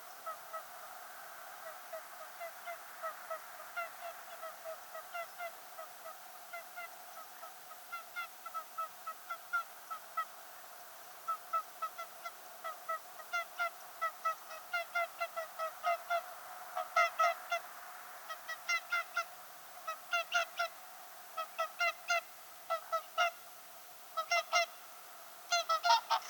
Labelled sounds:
Whooper Swan (Cygnus cygnus)
- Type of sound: flight call
- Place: Tacumshin Lake (East End), County Wexford, Ireland
- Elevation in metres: 0
- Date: 2024-01-12 18:00
- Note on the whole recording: Several passing over mike